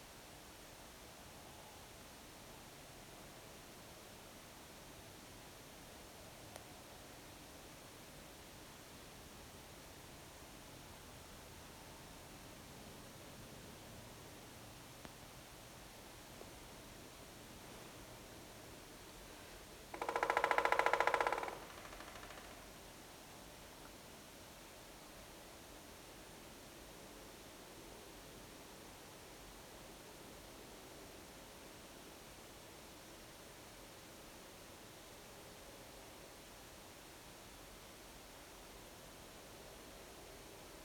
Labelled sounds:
Eurasian Three-toed Woodpecker (Picoides tridactylus)
- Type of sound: drumming